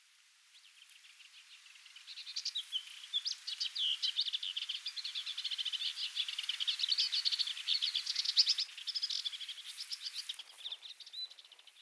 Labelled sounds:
Sykes's Warbler (Iduna rama)
- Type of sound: song
- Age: adult
- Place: Oktyabr', Balkhash District, Almatı oblısı, Kazakhstan
- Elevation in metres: 360
- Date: 2023-05-17 11:45